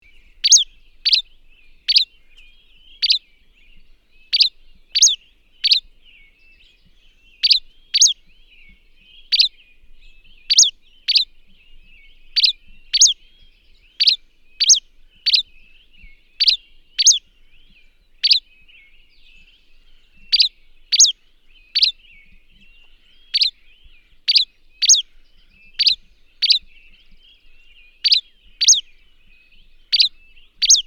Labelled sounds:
Buff-breasted Flycatcher (Empidonax fulvifrons)
- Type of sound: dawn song
- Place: Reef Campground, Carr Canyon, Cochise Co., Arizona, United States
- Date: 2009-06-05 04:55